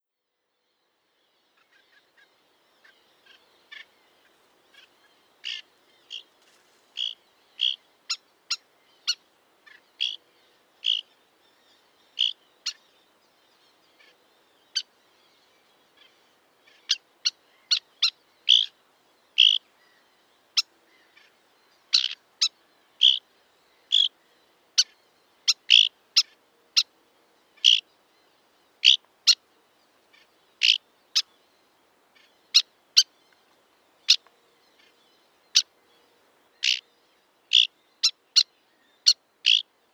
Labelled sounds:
Eurasian Reed Warbler (Acrocephalus scirpaceus)
- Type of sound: subsong
- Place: Aardlapalu, Kastre Rural Municipality, Tartu maakond, Estonia
- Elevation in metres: 30
- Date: 2021-07-11 06:00